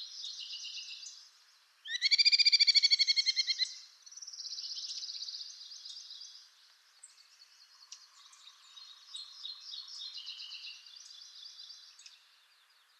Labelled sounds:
Merlin (Falco columbarius)
- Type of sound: call